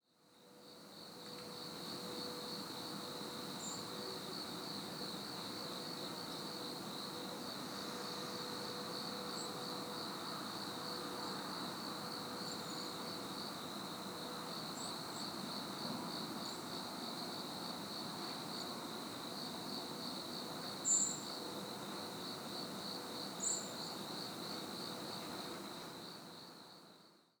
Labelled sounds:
Eyebrowed Thrush (Turdus obscurus)
- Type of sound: call, nocturnal flight call
- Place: Tianlin Community, Shanghai, China
- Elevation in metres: 10
- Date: 2022-10-22 05:29